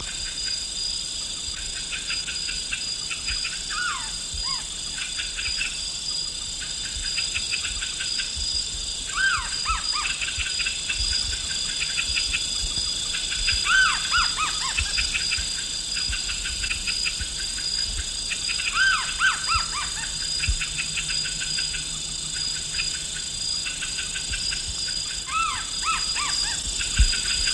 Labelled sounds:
Moluccan Owlet-nightjar (Aegotheles crinifrons)
- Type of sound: song
- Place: Halmahera, Indonesia
- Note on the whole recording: Previously published on AVoCet as AV4789. Certainty: 100%. ID determined by: [Ed.: very like XC 23092]. GPS: rough estimate from Google Earth. recorded between 21-31 Jul 1987